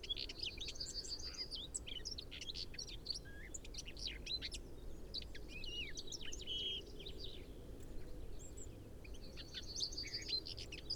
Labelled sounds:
Common Whitethroat (Curruca communis)